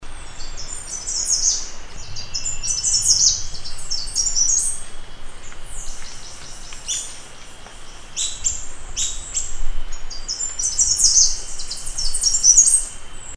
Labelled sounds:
White-lored Warbler (Myiothlypis conspicillata)
- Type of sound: song
- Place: RNA El Dorado, Sierra de Santa Marta, Magdalena, Colombia
- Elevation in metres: 2000
- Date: 2007-08-25 07:00